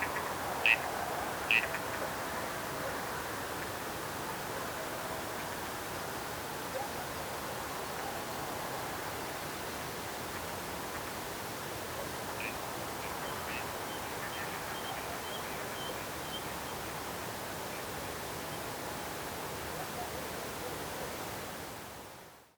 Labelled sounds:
Gadwall (Mareca strepera)
- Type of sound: flight call